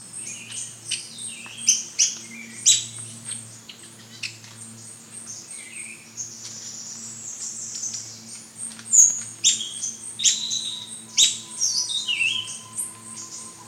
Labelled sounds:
Montane Foliage-gleaner (Anabacerthia striaticollis)
- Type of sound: call
- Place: Palmichal area, Carabobo 600 -, Venezuela
- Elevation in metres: 1400
- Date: 2000-08-13 10:00